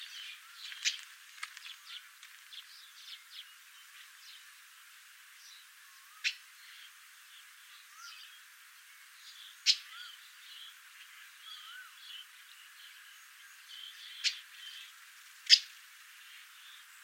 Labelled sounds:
Wire-tailed Swallow (Hirundo smithii)
- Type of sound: call
- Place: Tambon Chiang Dao, Amphoe Chiang Dao, Chang Wat Chiang Mai, Thailand
- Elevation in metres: 420
- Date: 2015-02-20 12:00